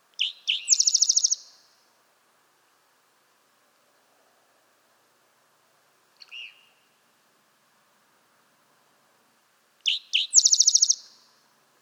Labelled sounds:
Spotted Towhee (Pipilo maculatus)
- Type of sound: song